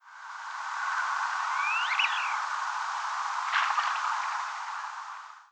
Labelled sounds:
Chiloe Wigeon (Mareca sibilatrix)
- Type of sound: flight call
- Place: Tranque La Cadellada, Batuco, Región Metropolitana, Chile
- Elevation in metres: 500
- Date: 2019-08-30 20:30